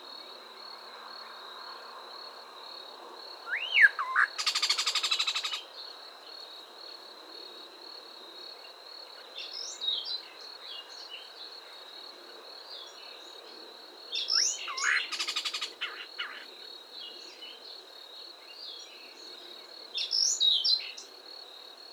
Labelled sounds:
Blue Mockingbird (Melanotis caerulescens)
- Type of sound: song